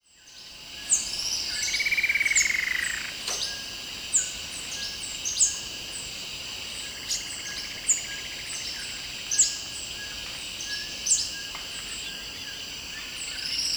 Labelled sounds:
Spot-backed Antwren (Herpsilochmus dorsimaculatus)
- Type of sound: song
- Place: Reserva Florestal Adolpho Ducke, Manaus, Amazonas, Brazil
- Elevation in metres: 80
- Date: 2019-03-22 08:00